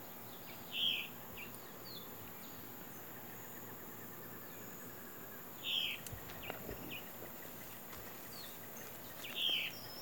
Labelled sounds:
Grey-breasted Martin (Progne chalybea)
- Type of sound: song
- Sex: male
- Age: adult
- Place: El Retiro; Sanare, Muncipio Autónomo Silva, Falcón, Venezuela
- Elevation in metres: 40
- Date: 2023-04-24 07:00